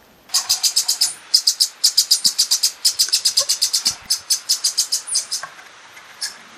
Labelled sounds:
Saw-billed Hermit (Ramphodon naevius)
- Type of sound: song
- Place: Antonina, Parana Pousada Vila Flor Sede Orninthos, Brazil
- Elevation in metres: 120
- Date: 2019-04-15 14:56